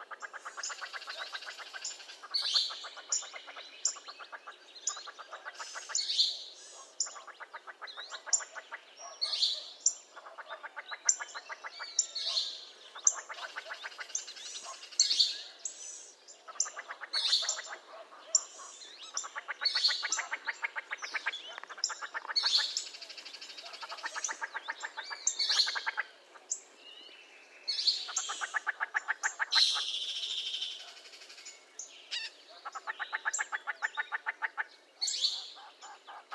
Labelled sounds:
Elegant Trogon (Trogon elegans)